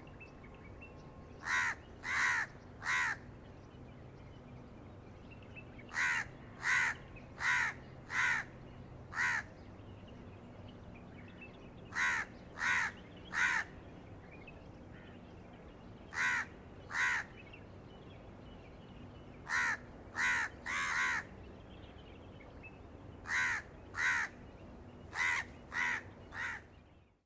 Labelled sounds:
House Crow (Corvus splendens)